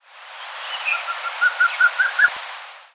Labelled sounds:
Ovambo Sparrowhawk (Accipiter ovampensis)
- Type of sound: call
- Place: City of Matlosana, Southern DC, North West, South Africa
- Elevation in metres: 1400
- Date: 2019-10-27 06:00
- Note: I recorded a Common Myna calling. Only when I got back home I heard the Ovambo Sparrowhawk calling